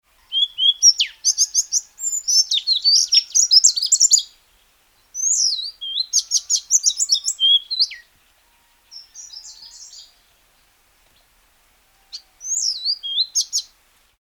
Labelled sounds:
Madagascar Magpie-Robin (Copsychus albospecularis)
- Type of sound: song
- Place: Iaroka Forest, Moramanga District, Toamasina Province, Madagascar
- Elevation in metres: 1100
- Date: 2019-08-26